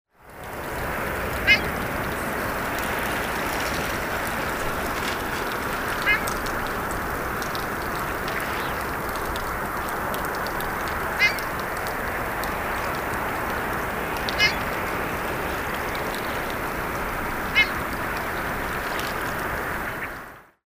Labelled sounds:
Heermann's Gull (Larus heermanni)
- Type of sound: call
- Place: Imperial Beach Pier, San Diego County, California, United States
- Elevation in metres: 0
- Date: 2018-11-13 08:27
- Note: out past the surf, recorded from pier